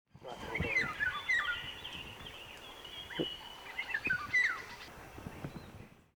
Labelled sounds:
African Golden Oriole (Oriolus auratus)
- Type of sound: song
- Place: Nykaweri Forest, Narok County, Kenya
- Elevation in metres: 1800
- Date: 2017-03-24 10:00